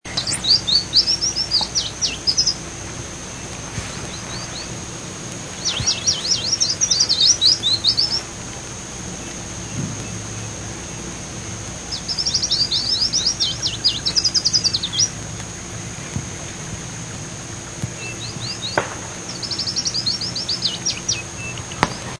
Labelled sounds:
Tropical Gnatcatcher (Polioptila plumbea)
- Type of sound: song
- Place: Serra da Passira, Passira, Pernambuco, Brazil
- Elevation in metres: 171
- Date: 2006-08-06 07:20